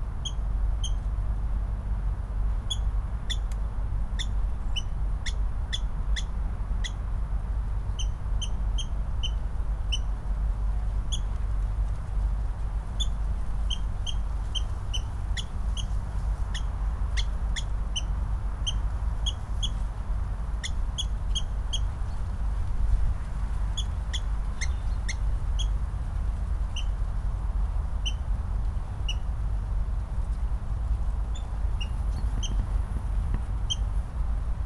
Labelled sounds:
Water Rail (Rallus aquaticus)
- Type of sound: call